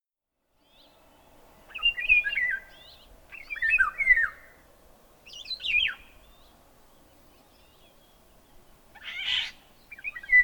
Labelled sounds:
Eurasian Golden Oriole (Oriolus oriolus)
- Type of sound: call, song
- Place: San Marco dei Cavoti, Provincia di Benevento, Campania, Italy
- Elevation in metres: 700
- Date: 2020-07-14 09:30